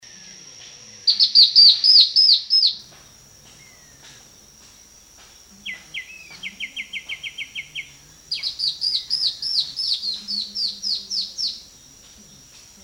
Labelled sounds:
Black-throated Antbird (Myrmophylax atrothorax)
- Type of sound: song
- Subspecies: metae
- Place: Finca La Pradera, Parroquia Remolinos, Municipio Puerto Lopez, Meta, Colombia
- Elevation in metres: 400
- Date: 2000-04-21